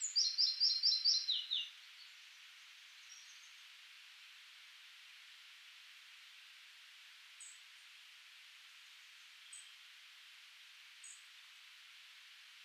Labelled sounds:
Red-breasted Flycatcher (Ficedula parva)
- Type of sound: song